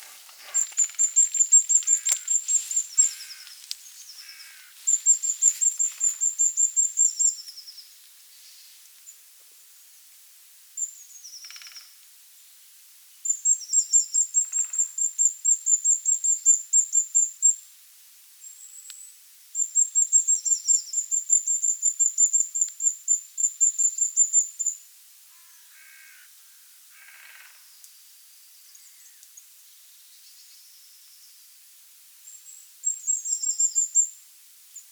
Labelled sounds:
Common Firecrest (Regulus ignicapilla)
- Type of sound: call
- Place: Lachaussée, Meuse, Grand Est, France
- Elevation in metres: 220
- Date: 2017-02-18 09:30